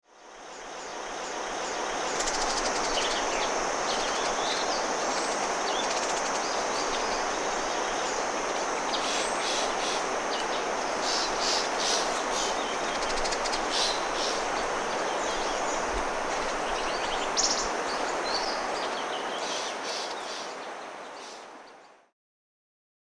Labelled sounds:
White-breasted Babbler (Stachyris grammiceps)
- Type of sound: call
- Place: Gunung Halimun National Park, Java, Indonesia
- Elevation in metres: 850